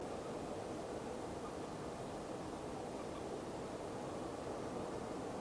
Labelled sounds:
Eurasian Coot (Fulica atra)
- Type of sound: flight call
- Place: Amsterdam, Amsterdam, Noord-Holland, Netherlands
- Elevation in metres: 10
- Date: 2016-03-13 02:30
- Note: not modified